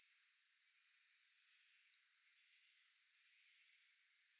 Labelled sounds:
Common Sandpiper (Actitis hypoleucos)
- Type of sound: nocturnal flight call
- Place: Fontaine-le-Comte, Vienne, Nouvelle-Aquitaine, France
- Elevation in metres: 140
- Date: 2020-04-23 05:55